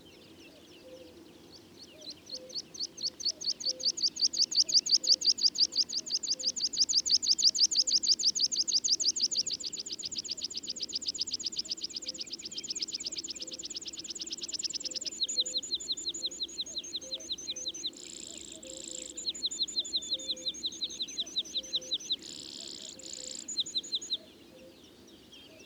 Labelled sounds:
Meadow Pipit (Anthus pratensis)
- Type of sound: song
- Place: Ķemeru tīrelis, Latvia
- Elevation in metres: 10
- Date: 2007-09-08 05:15